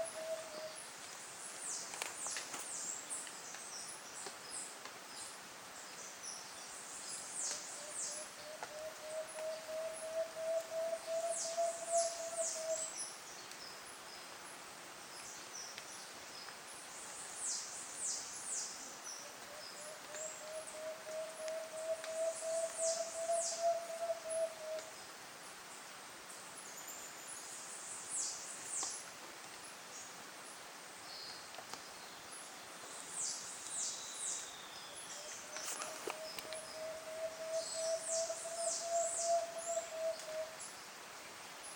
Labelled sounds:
Plain-backed Antpitta (Grallaria haplonota)
- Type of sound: song